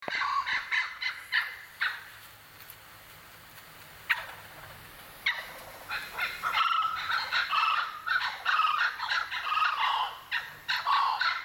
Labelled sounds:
Blue-winged Kookaburra (Dacelo leachii)
- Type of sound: call
- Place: Cooya Pooya, Shire of Roebourne, Western Australia, Australia
- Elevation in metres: 100
- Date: 2019-08-11 05:30
- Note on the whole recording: The Blue-winged Kookaburra males usually start this call right on the first glow of light in the eastern sky and also the last glow of light in the evening . They will use the same call during the day around breeding season to attract mates and let other males know their territory . Their habitat is mainly semi-arid country along water ways in the Northern Parts across Australia . They are normally stationary birds do not move very far during the year . Their food consists of Reptiles- small birds- marsupiales - frogs and large insects . Their nesting habits are usually hollows in Eucalypt trees and sometimes in cliff faces where small hollows may excist ' They are a very nervous bird and will sit very still in foliage so not to be seen